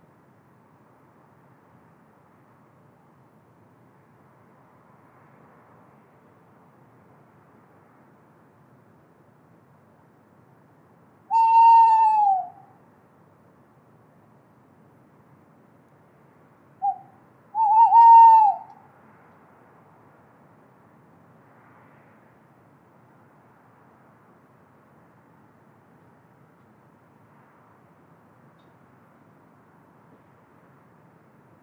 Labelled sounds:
Tawny Owl (Strix aluco)